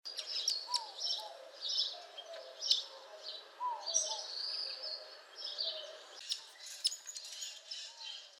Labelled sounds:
Plain-capped Starthroat (Heliomaster constantii)
- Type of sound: call
- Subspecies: pinicola
- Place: Alamos, Sonora, Mexico
- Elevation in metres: 300
- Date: 2018-07-26 16:02